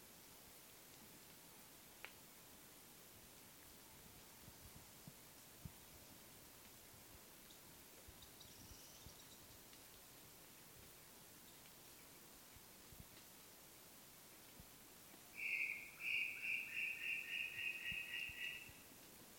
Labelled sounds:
Brown Tinamou (Crypturellus obsoletus)
- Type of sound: song